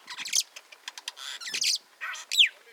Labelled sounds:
Rüppell's Starling (Lamprotornis purpuroptera)
- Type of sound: song
- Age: adult
- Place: Musiara swamp, Mara, Narok County, Kenya
- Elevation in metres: 1600
- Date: 2018-01-11 16:31
- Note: Brief clip from bird on top of low thorn bush in open savannah. Amplified and high pass filter applied